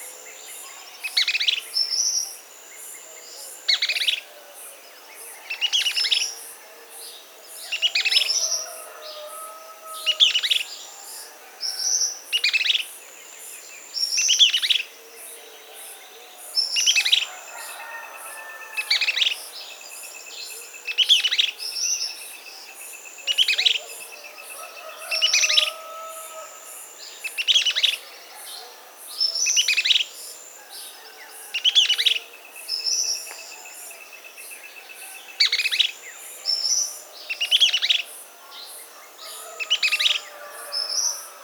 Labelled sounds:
Mouse-colored Tyrannulet (Phaeomyias murina)
- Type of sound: song
- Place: Mana Dulce, Cundinamarca, Colombia
- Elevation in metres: 380
- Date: 2020-05-20 05:30